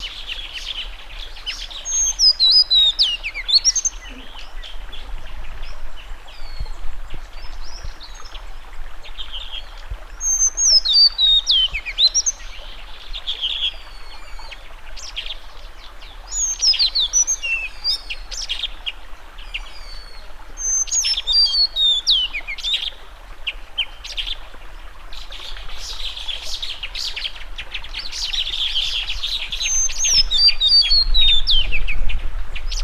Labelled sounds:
Madagascar Magpie-Robin (Copsychus albospecularis)
- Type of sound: song
- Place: Bemanevika, Bealanana District, Mahajanga Province, Madagascar
- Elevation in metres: 1600
- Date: 2020-12-04 06:05